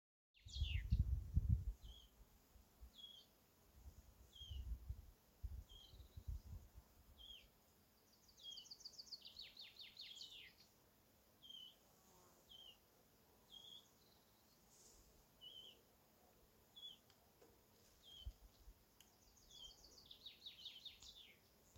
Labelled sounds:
Wood Warbler (Phylloscopus sibilatrix)
- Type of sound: call
- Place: San Giovanni in Fiore, Province of Cosenza, Calabria, Italy
- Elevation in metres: 650
- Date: 2022-04-30 10:52